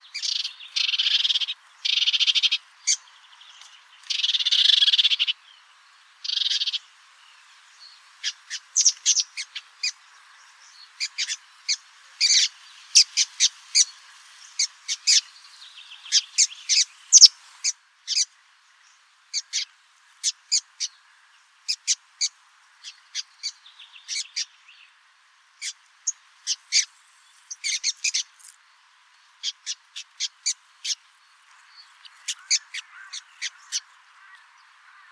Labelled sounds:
Sombre Tit (Poecile lugubris)
- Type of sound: call, song
- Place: Comuna Niculițel, Județul Tulcea, Romania
- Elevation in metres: 60
- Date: 2014-06-20 10:30